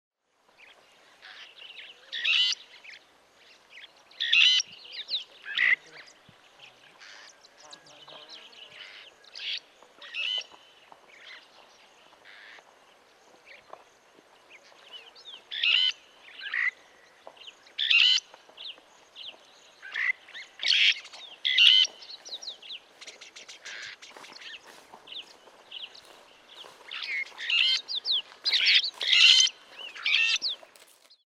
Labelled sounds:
Grey-backed Fiscal (Lanius excubitoroides)
- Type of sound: call
- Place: Gibe gorge area, Ethiopia
- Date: 2015-12-20 11:00